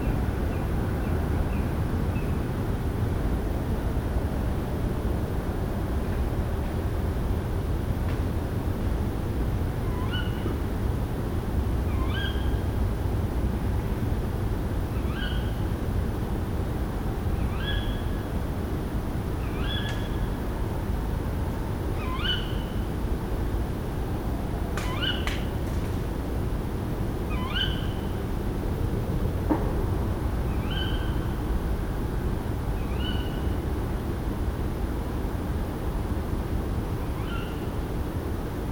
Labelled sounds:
Tawny Owl (Strix aluco)
- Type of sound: call